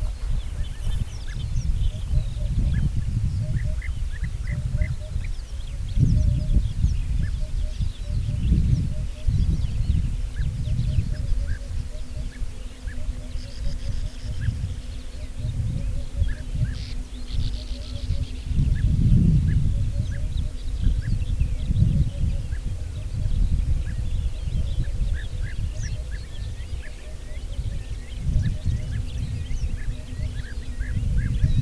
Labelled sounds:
Eurasian Hoopoe (Upupa epops)
- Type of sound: song